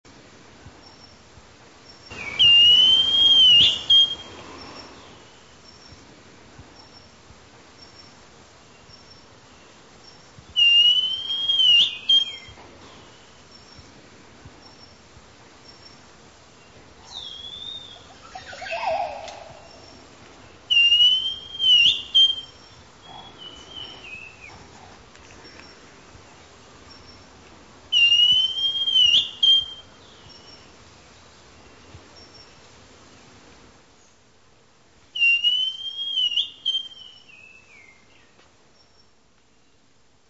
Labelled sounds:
Northern Schiffornis (Schiffornis veraepacis)
- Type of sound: song
- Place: Bajo Trail, Chan Chich, Belize
- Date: 2000-03-28